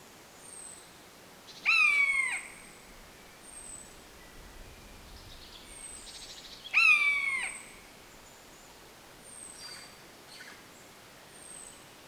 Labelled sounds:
Common Buzzard (Buteo buteo)
- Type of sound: call